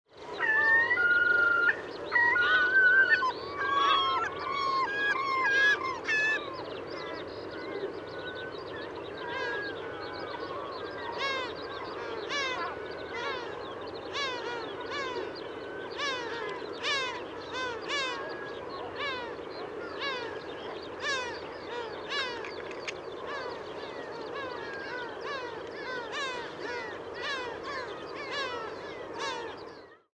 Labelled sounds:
Slaty-backed Gull (Larus schistisagus)
- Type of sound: call
- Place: Kiritappu area, Hokkaido, Japan
- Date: 2015-06-03 9:00